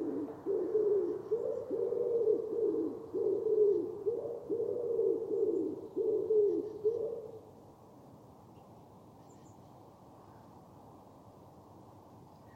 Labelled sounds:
Common Wood Pigeon (Columba palumbus)
- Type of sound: song